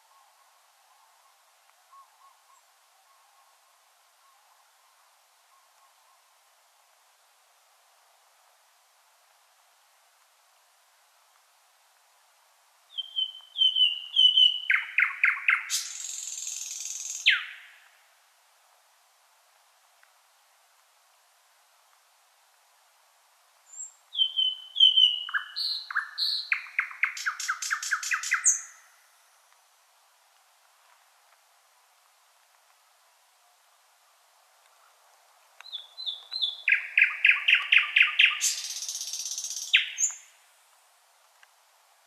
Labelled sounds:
Thrush Nightingale (Luscinia luscinia)
- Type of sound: song